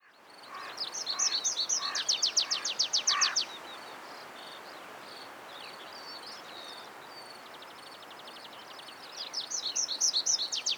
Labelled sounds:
Tree Pipit (Anthus trivialis)
- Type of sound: song
- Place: Lavigerie, Cantal, Auvergne-Rhône-Alpes, France
- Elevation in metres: 1400
- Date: 2017-05-24 09:00